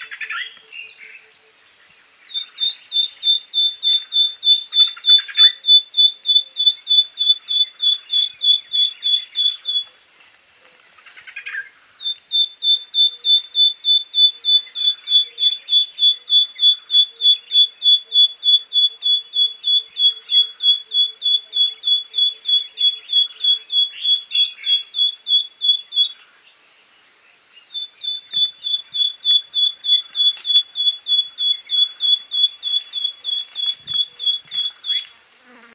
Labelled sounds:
Red-cheeked Wattle-eye (Platysteira blissetti)
- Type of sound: song